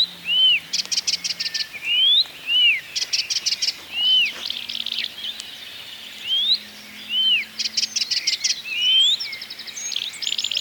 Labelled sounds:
Blyth's Reed Warbler (Acrocephalus dumetorum)
- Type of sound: song